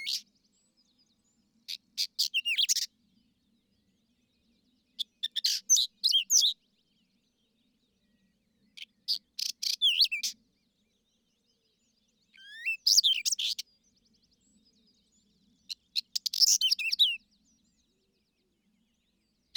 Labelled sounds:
Whinchat (Saxicola rubetra)